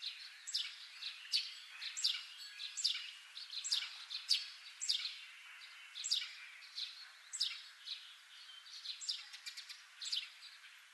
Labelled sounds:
Eurasian Tree Sparrow (Passer montanus)